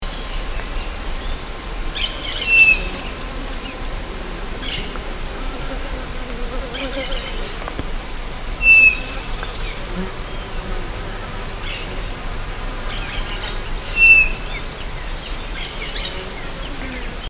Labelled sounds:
White-bellied Nothura (Nothura boraquira)
- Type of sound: song
- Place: Provincia de Chiquitos, Departamento de Santa Cruz, Bolivia
- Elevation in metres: 300
- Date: 2019-05-08 08:30